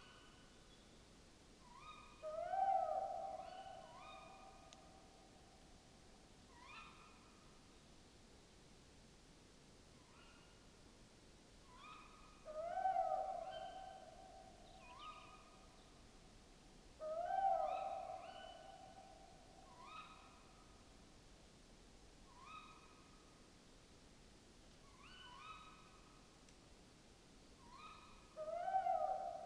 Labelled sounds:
Tawny Owl (Strix aluco)
- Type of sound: song